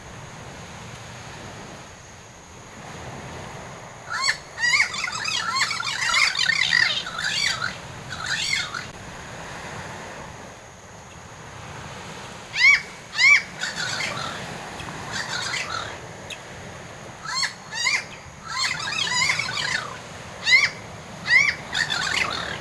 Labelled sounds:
Cuban Crow (Corvus nasicus)
- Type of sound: call